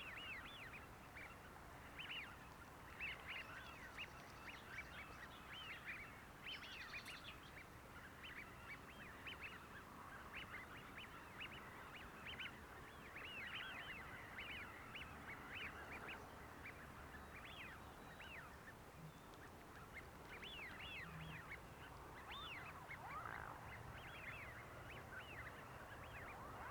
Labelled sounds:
Eurasian Wigeon (Mareca penelope)
- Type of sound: call